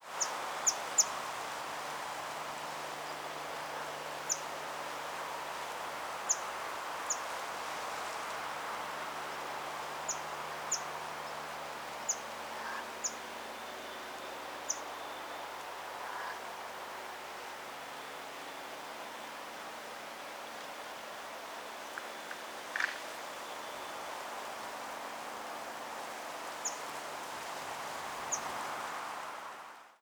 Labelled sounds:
Fulvous Babbler (Argya fulva)
- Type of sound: call
- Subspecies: fulva
- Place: Ksar Ghilane Oasis, Douz, Kébili, Tunisia
- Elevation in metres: 220
- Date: 2016-02-17 15:45